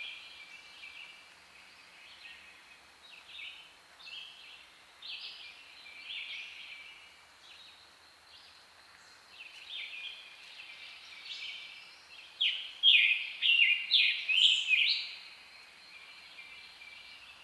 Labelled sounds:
Scarlet Tanager (Piranga olivacea)
- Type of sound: song